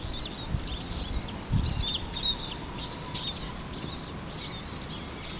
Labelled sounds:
Eurasian Siskin (Spinus spinus)
- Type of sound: flight call
- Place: Vila Pouca de Aguiar, Vila Real, Portugal
- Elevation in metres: 650
- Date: 2017-02-26 10:30